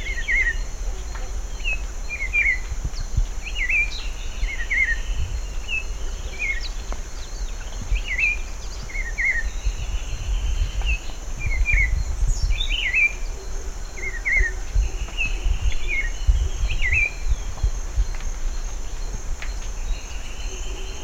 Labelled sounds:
Buff-throated Saltator (Saltator maximus)